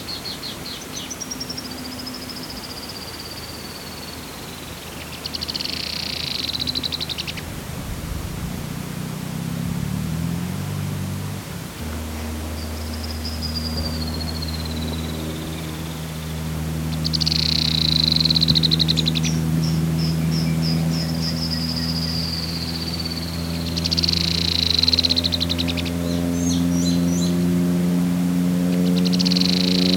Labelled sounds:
Rusty-vented Canastero (Asthenes dorbignyi)